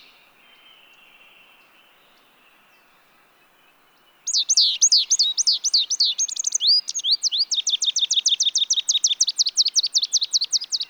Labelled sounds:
American Goldfinch (Spinus tristis)